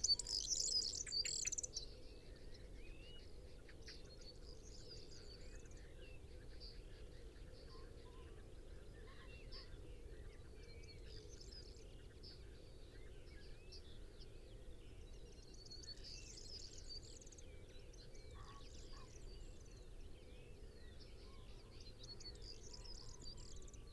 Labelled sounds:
Corn Bunting (Emberiza calandra)
- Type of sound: song